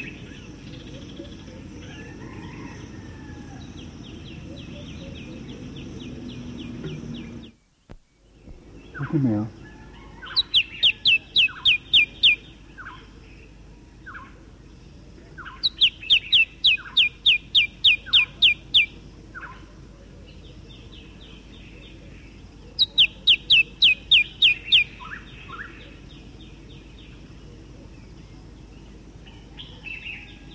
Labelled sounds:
Splendid Sunbird (Cinnyris coccinigastrus)
- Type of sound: song